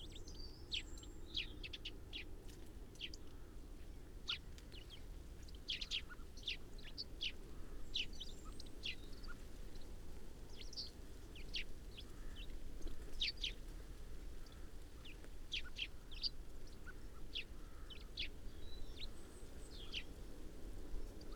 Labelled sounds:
Eurasian Tree Sparrow (Passer montanus)
- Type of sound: call